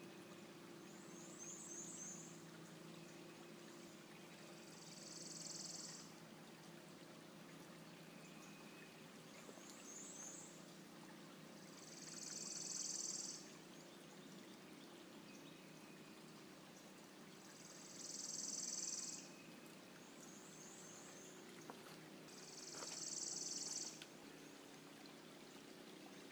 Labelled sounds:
Worm-eating Warbler (Helmitheros vermivorum)
- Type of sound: song
- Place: COOPERS FURNACE, Georgia (near Cartersville), Bartow County, Georgia, United States
- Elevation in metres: 240
- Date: 2015-04-08 08:00
- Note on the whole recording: TWO MALES COUNTER-SINGING - ESTABLISHING TERRITORIES AROUND 200M APART ABOVE A FORESTED STREAM. SINGING FROM CANOPY